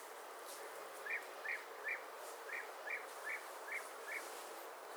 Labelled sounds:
European Bee-eater (Merops apiaster)
- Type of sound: flight call
- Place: Etang de Diane, France
- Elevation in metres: 20
- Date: 2023-06-29 18:00
- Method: in the hand